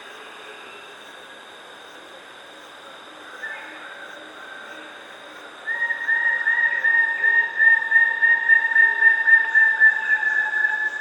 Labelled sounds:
Lesser Bird-of-paradise (Paradisaea minor)
- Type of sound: call